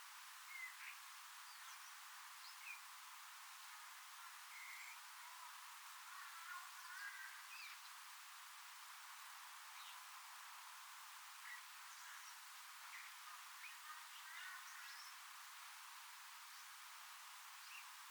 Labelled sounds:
Common Blackbird (Turdus merula)
- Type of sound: song